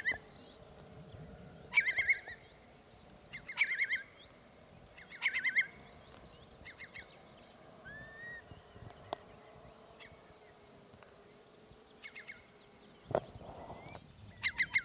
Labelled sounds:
Eurasian Curlew (Numenius arquata)
- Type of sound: flight call